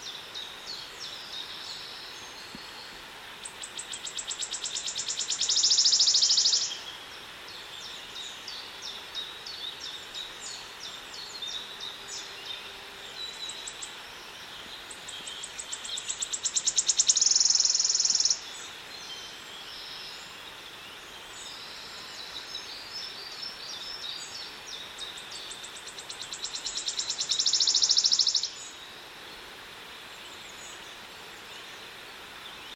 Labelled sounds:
Wood Warbler (Phylloscopus sibilatrix)